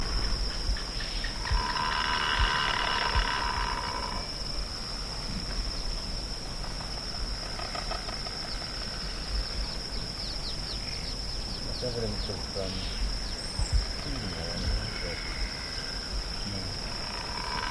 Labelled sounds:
Red-footed Booby (Sula sula)
- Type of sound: call
- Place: Christmas Island, Australia
- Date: 1999-05-14
- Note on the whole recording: Previously published on AVoCet as AV5645. Certainty: 100%. ID determined by: seen. GPS: GeoHack. Habitat: at breeding area